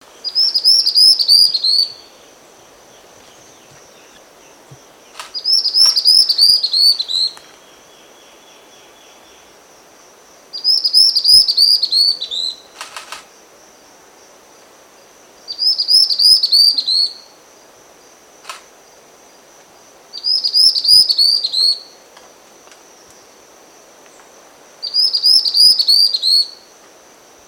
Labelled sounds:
Squamate Antbird (Myrmoderus squamosus)
- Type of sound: song
- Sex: male
- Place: Bairro do Guaraú, Peruíbe, São Paulo State, Brazil
- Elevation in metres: 20
- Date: 2018-04-10 07:30